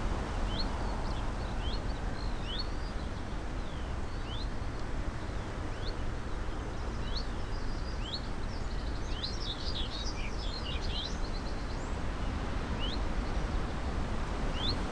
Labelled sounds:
Common Chiffchaff (Phylloscopus collybita)